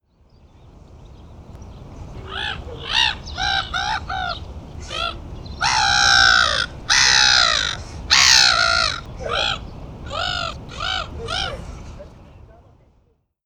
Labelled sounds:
Black-headed Gull (Chroicocephalus ridibundus)
- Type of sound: call
- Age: adult
- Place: Corigliano Calabro, Province of Cosenza, Calabria, Italy
- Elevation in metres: 0
- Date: 2022-03-11 08:14